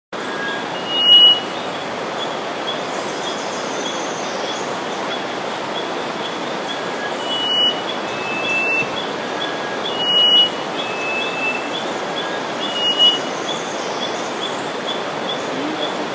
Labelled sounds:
Chestnut-breasted Wren (Cyphorhinus thoracicus)
- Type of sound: song
- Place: Parque Regional Ucumari--sector Otun-Cedral, Colombia
- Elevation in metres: 2000
- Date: 2017-08-07 10:30